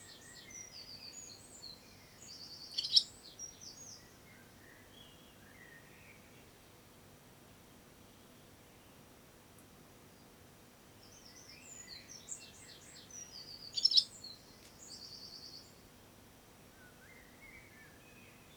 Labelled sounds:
Barn Swallow (Hirundo rustica)
- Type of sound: call